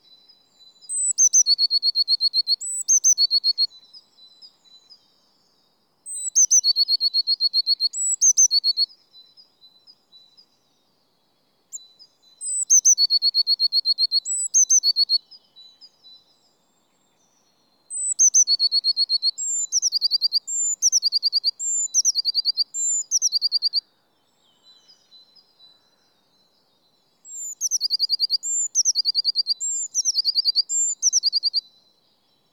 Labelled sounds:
Eurasian Blue Tit (Cyanistes caeruleus)
- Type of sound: song
- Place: Pilbo, Falun, Sweden
- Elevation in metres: 160
- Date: 2017-05-03 04:08
- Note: Two types of song